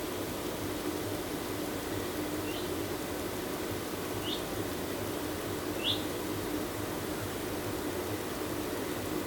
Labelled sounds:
Willow Warbler (Phylloscopus trochilus)
- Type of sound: nocturnal flight call
- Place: Uppsala, Uppsala, Uppsala län, Sweden
- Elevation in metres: 30
- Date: 2022-08-14 23:46
- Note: Ncmig with Telinga parablic and Zoom F2 in suburban Uppsala